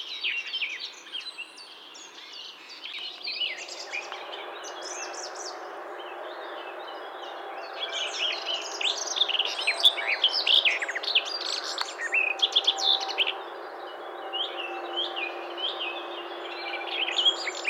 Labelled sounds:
Garden Warbler (Sylvia borin)
- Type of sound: song